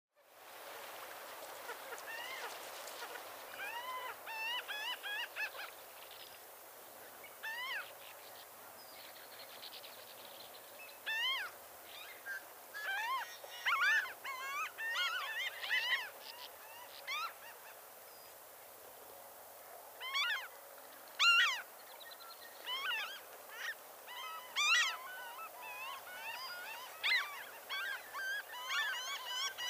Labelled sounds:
Franklin's Gull (Leucophaeus pipixcan)
- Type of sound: flight call
- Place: Cheyenne Bottoms, Barton County, Kansas, United States
- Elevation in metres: 550
- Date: 2015-05-24 14:13
- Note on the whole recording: two dozen circled overhead